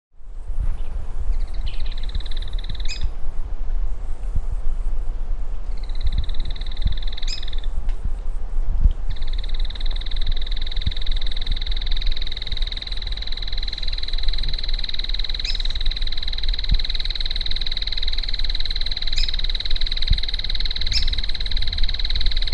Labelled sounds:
Trilling Tapaculo (Scytalopus parvirostris)
- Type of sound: call, song
- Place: Wayqechas, Manu Road, Cusco, Peru
- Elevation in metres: 2900
- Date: 2008-10-29 17:30
- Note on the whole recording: 2 birds (pres. pair)